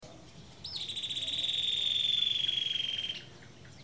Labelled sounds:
Streak-headed Woodcreeper (Lepidocolaptes souleyetii)
- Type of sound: song
- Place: Pereira, Risaralda, Colombia
- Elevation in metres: 1100
- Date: 2018-06-03 18:00